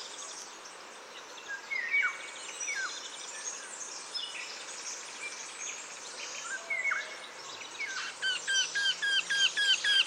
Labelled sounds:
Eurasian Wryneck (Jynx torquilla)
- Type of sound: song